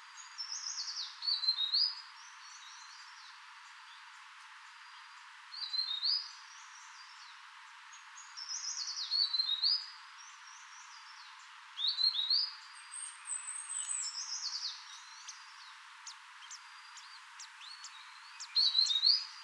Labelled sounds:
Grey-headed Canary-flycatcher (Culicicapa ceylonensis)
- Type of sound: song